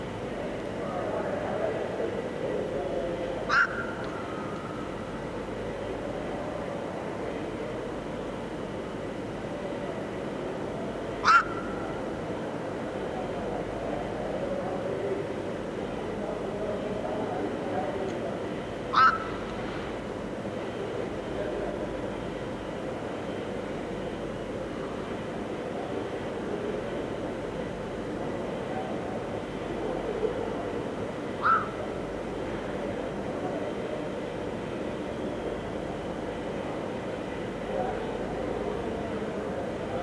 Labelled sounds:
Black-crowned Night Heron (Nycticorax nycticorax)
- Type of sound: nocturnal flight call
- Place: Plaça Vila VNG - Catalunya, Spain
- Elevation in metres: 20
- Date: 2022-06-09 02:42